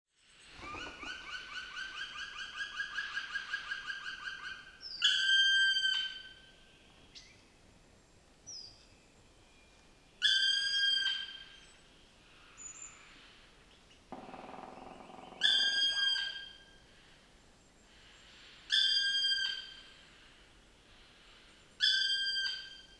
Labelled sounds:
Black Woodpecker (Dryocopus martius)
- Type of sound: call, drumming, song
- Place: Salvezines, Aude, Occitanie, France
- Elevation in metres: 1100
- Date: 2022-02-28 09:55
- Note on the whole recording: r05 + esm aom5024